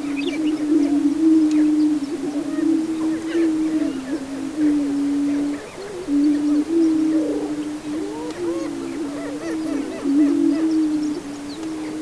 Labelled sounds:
Greater Prairie Chicken (Tympanuchus cupido)